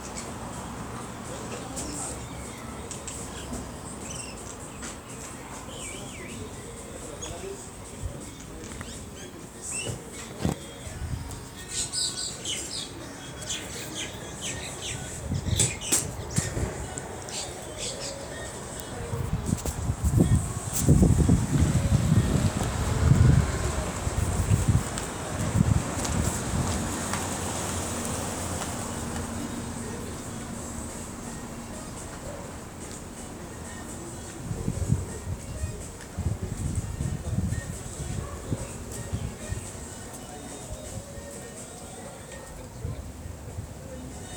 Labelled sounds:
Common Myna (Acridotheres tristis)